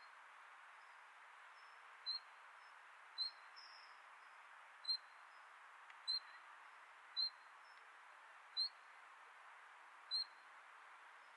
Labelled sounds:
Common Chiffchaff (Phylloscopus collybita)
- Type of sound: call